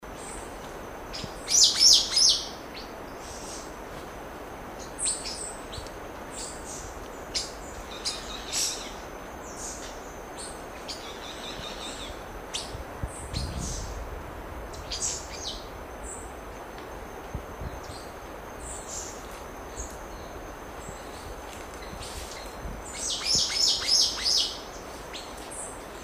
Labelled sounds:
Yellow-green Grosbeak (Caryothraustes canadensis)
- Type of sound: call
- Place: Reserva Ecológica de Guapiaçu, RJ, Brazil
- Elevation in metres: 70
- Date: 2008-05-22 08:40